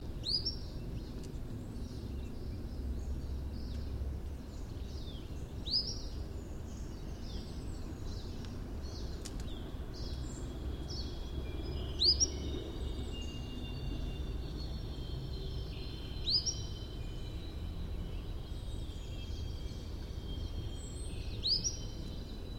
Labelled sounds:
Cordilleran Flycatcher (Empidonax occidentalis)
- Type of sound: call
- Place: Mex DF entrance Desierto de los Leones, Mexico
- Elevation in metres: 2900
- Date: 2015-06-16 08:30